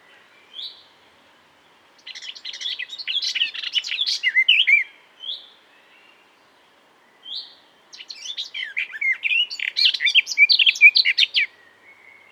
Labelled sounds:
Garden Warbler (Sylvia borin)
- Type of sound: song
- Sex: male
- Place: Les Bréviaires, Yvelines, Île-de-France, France
- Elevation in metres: 170
- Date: 2018-04-28 07:00